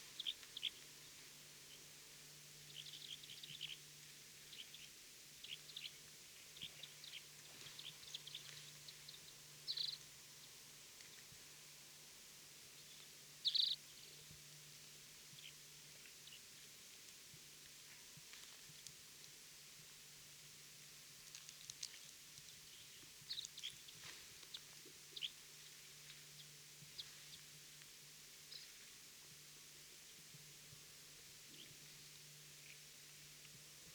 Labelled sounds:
Alpine Accentor (Prunella collaris)
- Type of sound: call, flight call, various calls
- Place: Arrondissement de Carpentras (near Bédoin), Vaucluse, Provence-Alpes-Côte d'Azur, France
- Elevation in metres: 1800
- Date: 2021-11-20 09:00